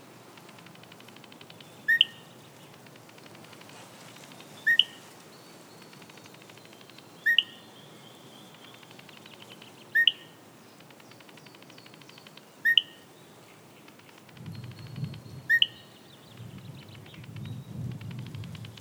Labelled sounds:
New Zealand Fernbird (Poodytes punctatus)
- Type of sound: song